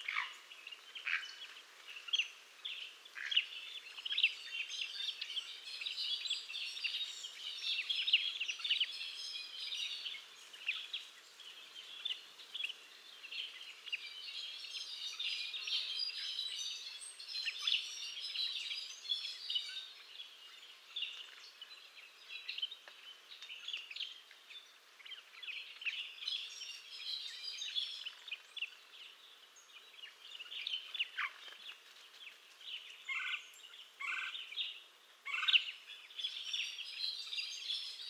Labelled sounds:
Grey Silky-flycatcher (Ptiliogonys cinereus)
- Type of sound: call